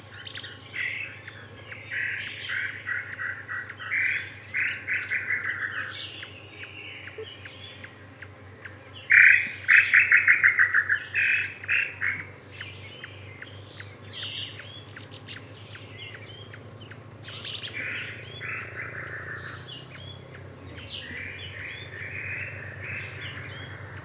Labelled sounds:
Tataupa Tinamou (Crypturellus tataupa)
- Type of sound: song, subsong
- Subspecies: lepidotus
- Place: Damião, Paraíba, Brazil
- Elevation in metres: 600
- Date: 2023-03-15 07:00